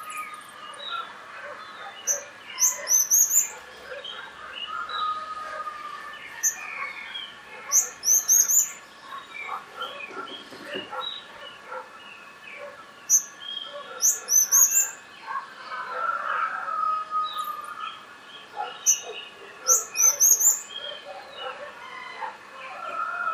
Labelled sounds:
Crowned Slaty Flycatcher (Griseotyrannus aurantioatrocristatus)
- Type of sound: song